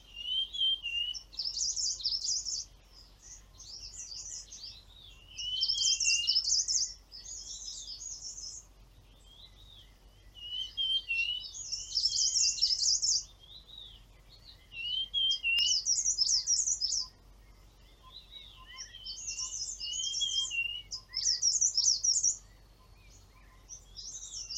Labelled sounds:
Rusty-fronted Barwing (Actinodura egertoni)
- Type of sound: call